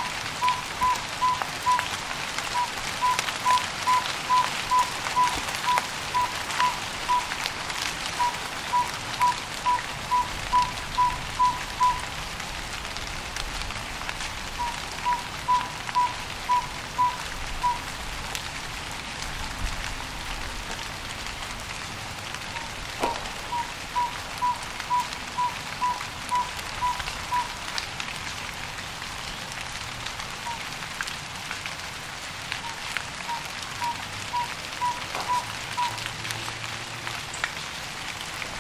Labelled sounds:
Unspotted Saw-whet Owl (Aegolius ridgwayi)
- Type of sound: call